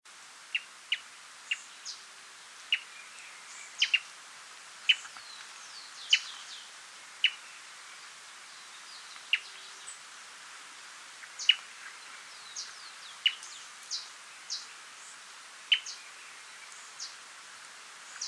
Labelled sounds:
Small-billed Elaenia (Elaenia parvirostris)